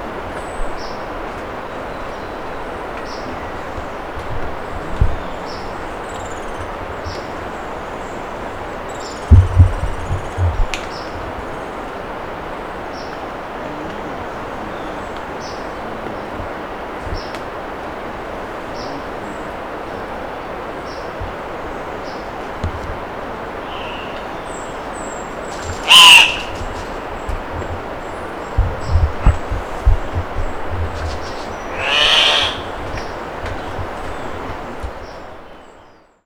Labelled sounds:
Andean Cock-of-the-rock (Rupicola peruvianus)
- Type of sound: call